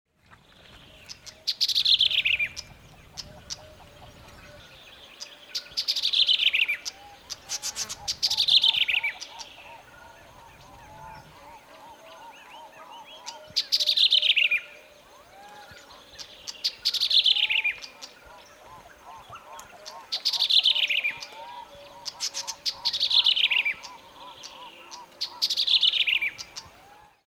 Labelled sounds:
Boran Cisticola (Cisticola bodessa)
- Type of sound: song
- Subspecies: bodessa
- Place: Kolol Viewpoint, Tambach Escarpment, Kenya
- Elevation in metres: 1600
- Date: 2017-12-10 08:00